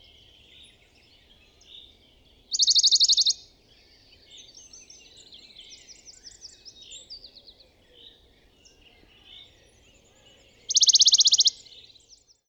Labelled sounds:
Western Bonelli's Warbler (Phylloscopus bonelli)
- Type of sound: song